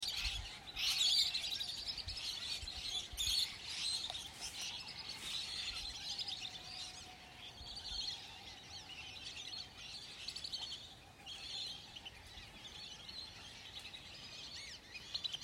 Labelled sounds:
Wandering Whistling Duck (Dendrocygna arcuata)
- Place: Hann Crossing Camping area, Rinyirru (Lakefield) National Park (near Lakefield), Cook Shire, Queensland, Australia
- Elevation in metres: 10
- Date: 2022-09-28 17:30
- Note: Calls from a flock of birds roosting at the edge of a lagoon